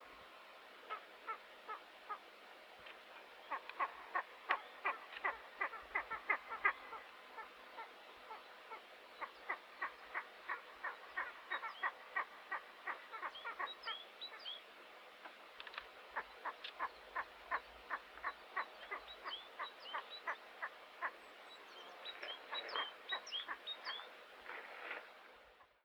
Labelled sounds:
Spanish Imperial Eagle (Aquila adalberti)
- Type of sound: pair calling as flying along ridge
- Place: La Lancha Road (near Andújar), Jaén, Andalucía, Spain
- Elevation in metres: 550
- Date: 2019-01-26 14:00